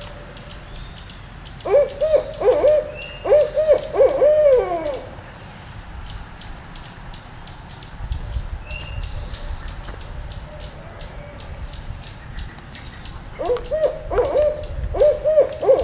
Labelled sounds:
Barred Owl (Strix varia)
- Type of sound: call